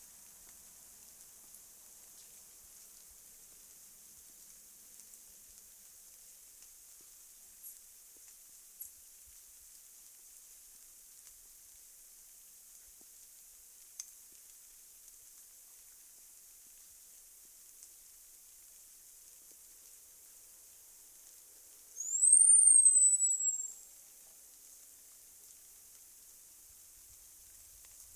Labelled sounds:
Barred Fruiteater (Pipreola arcuata)
- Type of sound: song